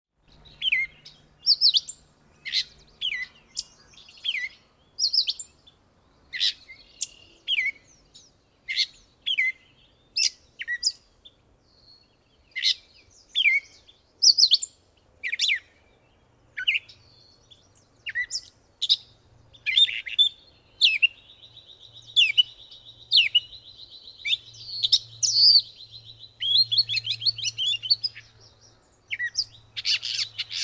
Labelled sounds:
Grey Catbird (Dumetella carolinensis)
- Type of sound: mimicry/imitation
- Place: Toronto, Toronto Division, Ontario, Canada
- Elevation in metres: 120
- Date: 2018-05-29 13:00
- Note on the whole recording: In bush near field and water. Rode NT2